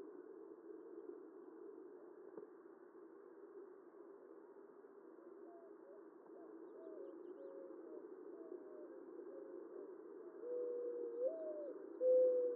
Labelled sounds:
Mourning Dove (Zenaida macroura)